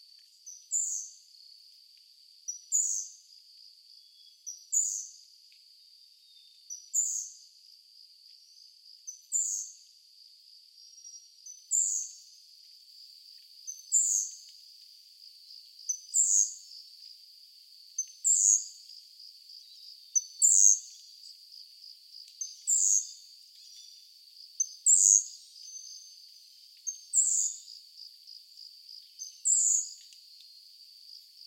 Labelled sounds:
Long-tailed Bush Warbler (Locustella caudata)
- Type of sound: call
- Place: New Bataan, Compostela Valley, Davao Region, Philippines
- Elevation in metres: 1100
- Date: 2016-03-28 07:00